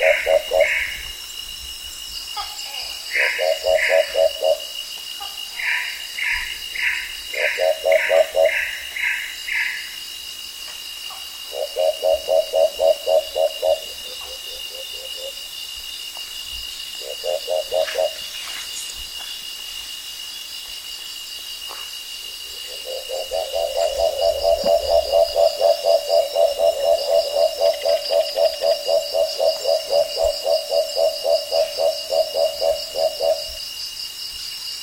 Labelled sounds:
Alor Boobook (Ninox plesseni)
- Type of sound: song